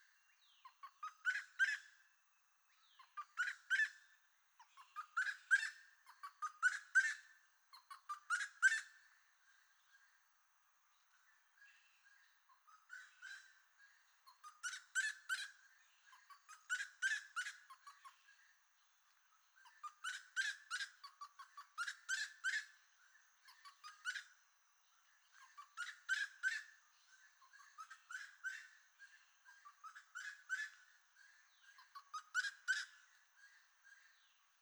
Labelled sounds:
Russet-naped Wood Rail (Aramides albiventris)